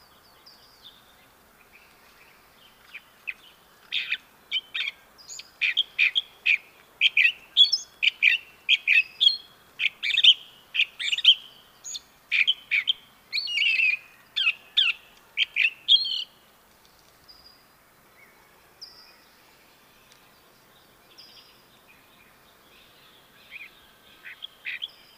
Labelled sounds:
California Thrasher (Toxostoma redivivum)
- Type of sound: song